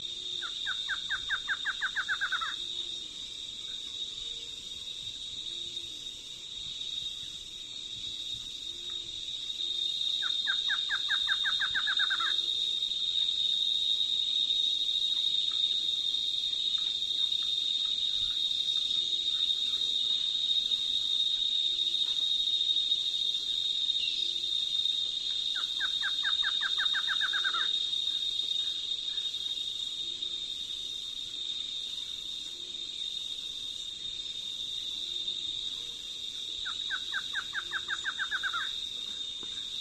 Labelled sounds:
Bar-crested Antshrike (Thamnophilus multistriatus)
- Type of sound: song
- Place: Hotel Tinamú Birding Nature Reserve, Colombia
- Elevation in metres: 1000
- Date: 2016-08-20 07:00